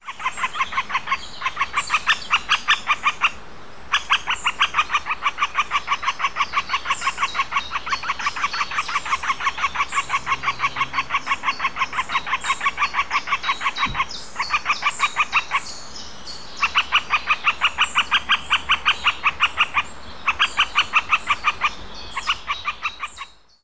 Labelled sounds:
Middle Spotted Woodpecker (Dendrocoptes medius)
- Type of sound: call
- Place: Vana-Vastseliina, Võru Parish, Võru maakond, Estonia
- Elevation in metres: 130
- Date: 2023-06-18 08:30